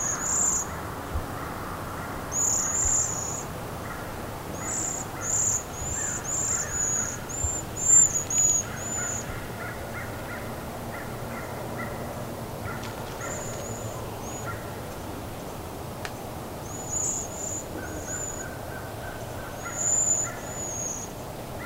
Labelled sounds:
Cedar Waxwing (Bombycilla cedrorum)
- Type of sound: call